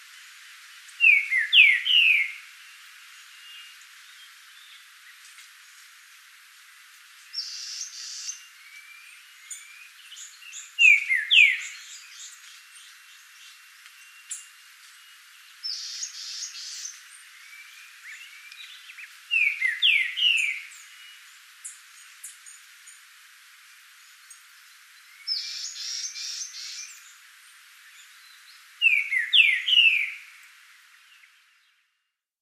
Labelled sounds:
Green-winged Saltator (Saltator similis)
- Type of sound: song
- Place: Itatiaia National Park - Agulhas Negras road, Brazil
- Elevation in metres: 1700
- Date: 2015-10-07 08:45